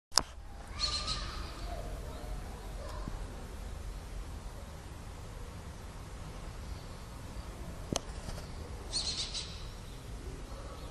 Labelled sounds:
Lesser Kestrel (Falco naumanni)
- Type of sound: flight call
- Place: Acquaviva delle Fonti, Bari, Apulia, Italy
- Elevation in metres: 340
- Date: 2016-04-12 10:30